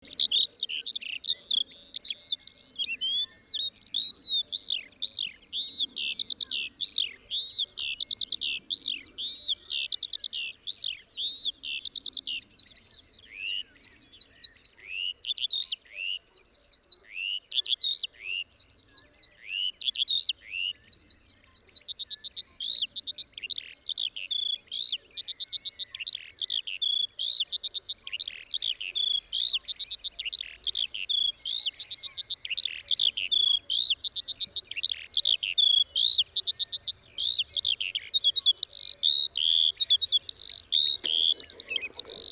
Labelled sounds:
Eurasian Skylark (Alauda arvensis)
- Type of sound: song
- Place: Lesches-en-Diois, Drome, Rhone-Alpes, France
- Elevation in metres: 950
- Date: 2013-06-07 21:00
- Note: Telinga pro7